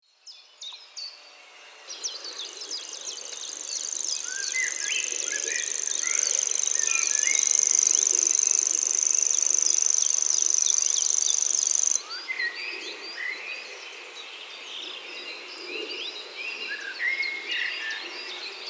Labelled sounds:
Common Grasshopper Warbler (Locustella naevia)
- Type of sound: song
- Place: Naturpark Stromberg-Heuchelberg, Baden-Württemberg, Germany
- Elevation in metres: 280
- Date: 2015-04-26
- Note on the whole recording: Second singer in about 30 m distance, not to be heard on this recording. Clearing with young trees (both deciduous and coniferous). Early afternoon